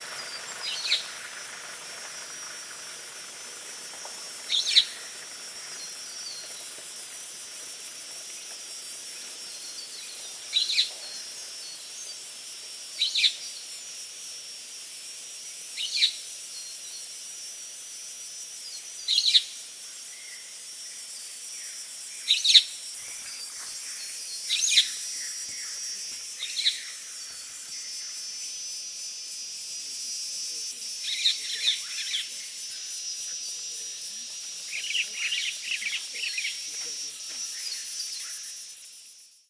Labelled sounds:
White-bellied Cuckooshrike (Coracina papuensis)
- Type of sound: call, song, cicadas chirping
- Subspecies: robusta
- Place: Coorongooba campground, Wollemi NP, New South Wales, Australia
- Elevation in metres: 280
- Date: 2018-01-04 15:30